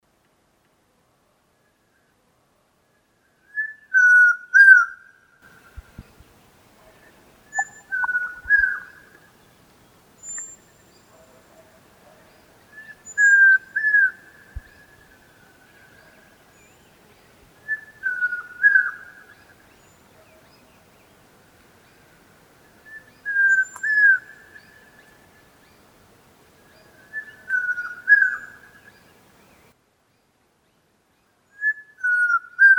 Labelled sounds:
Chestnut-crowned Antpitta (Grallaria ruficapilla)
- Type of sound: song
- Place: Reserva Yunguilla, Azuay, Ecuador
- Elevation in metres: 1800
- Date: 2019-02-02 10:00